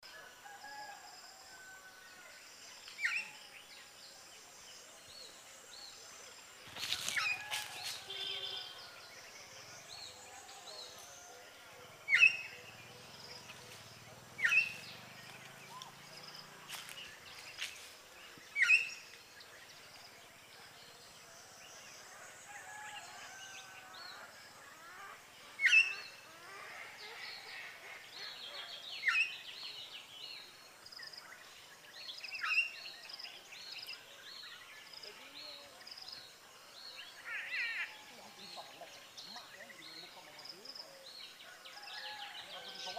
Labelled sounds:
Splendid Starling (Lamprotornis splendidus)
- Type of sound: call, song
- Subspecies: splendidus
- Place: Busoke Peninsula, East Mengo District, Uganda
- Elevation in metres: 1140
- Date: 2010-06-17 10:12
- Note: location approximate; bird seen